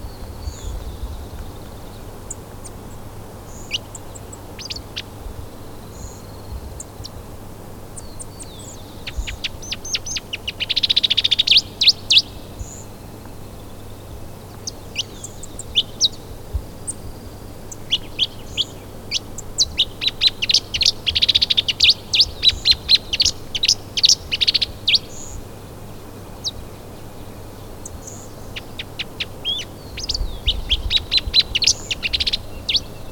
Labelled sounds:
Citron-headed Yellow Finch (Sicalis luteocephala)
- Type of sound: song